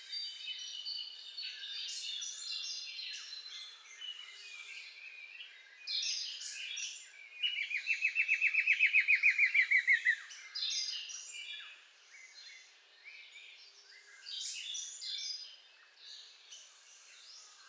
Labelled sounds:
Ivory-billed Woodcreeper (Xiphorhynchus flavigaster)
- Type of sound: song